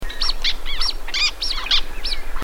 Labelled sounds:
Blue-winged Teal (Spatula discors)
- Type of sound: km south of Fishing Lake, SK call
- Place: Canada
- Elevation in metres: 3
- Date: 2013-06-04 19:04